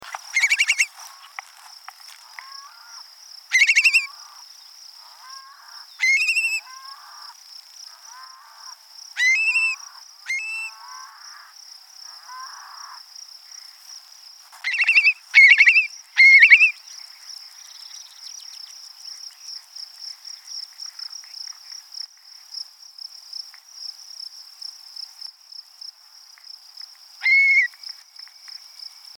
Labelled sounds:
Long-billed Curlew (Numenius americanus)
- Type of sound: call
- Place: NE Las Animas County, Colorado, United States
- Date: 2007-05-20 10:50